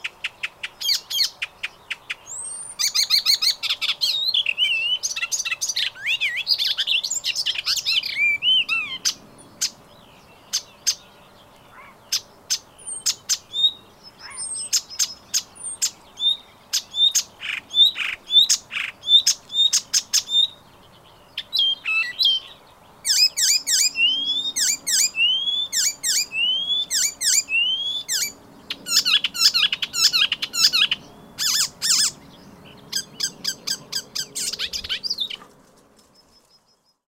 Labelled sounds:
Icterine Warbler (Hippolais icterina)
- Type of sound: song